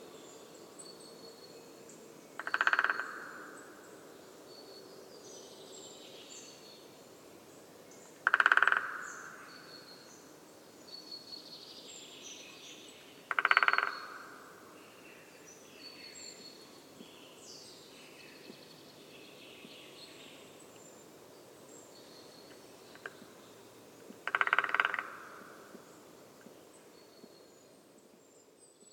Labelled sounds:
Great Spotted Woodpecker (Dendrocopos major)
- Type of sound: drumming